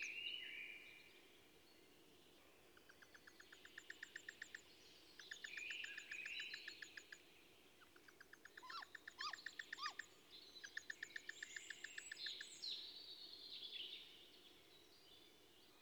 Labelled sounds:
Great Grey Owl (Strix nebulosa)
- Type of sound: begging call, call
- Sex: female
- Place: Västra Götalands län, Sweden
- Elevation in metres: 90
- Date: 2017-05-23 20:59
- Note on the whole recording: Begging call of nestlings and female. Recorded with deployed microphone